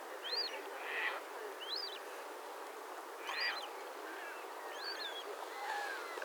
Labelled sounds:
Caspian Tern (Hydroprogne caspia)
- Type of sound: begging call, flight call
- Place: Greifswald, Mecklenburg-Vorpommern, Germany
- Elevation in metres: 0
- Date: 2019-09-21 19:00